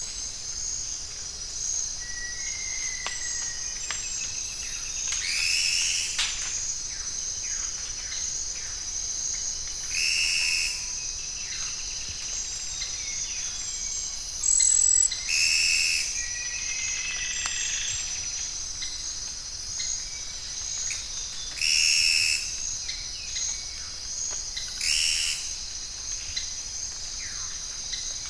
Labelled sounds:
Snethlage's Tody-Tyrant (Hemitriccus minor)